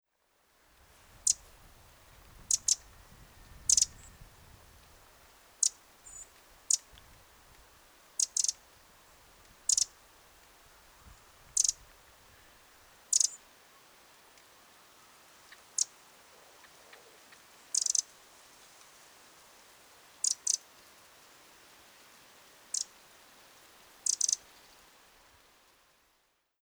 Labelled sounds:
Eurasian Wren (Troglodytes troglodytes)
- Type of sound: alarm call
- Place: Naturpark Stromberg-Heuchelberg, Baden-Württemberg, Germany
- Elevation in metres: 280
- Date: 2015-11-14